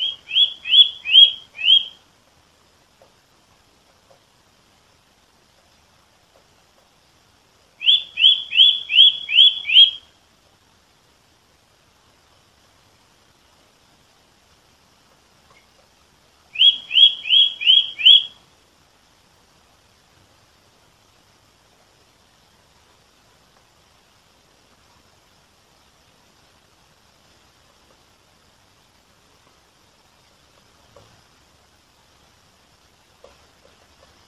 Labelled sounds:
Eurasian Nuthatch (Sitta europaea)